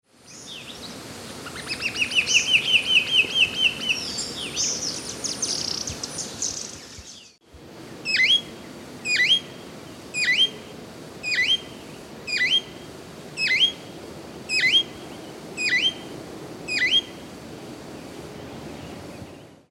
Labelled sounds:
Green-backed Becard (Pachyramphus viridis)
- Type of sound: song
- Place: Jujuy: 4 km WNW monolith in PN Calilegua, Argentina
- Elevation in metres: 1500
- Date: 2000-02-05 08:27
- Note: Same bird as previous. Tape ref. B 464, 470-485